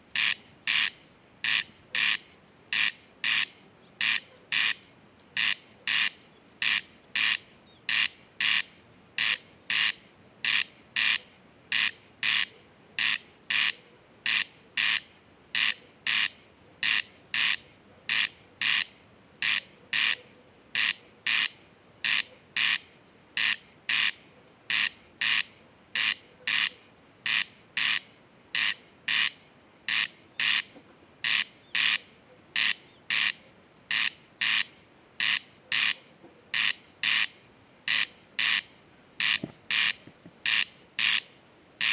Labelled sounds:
Corn Crake (Crex crex)
- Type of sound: song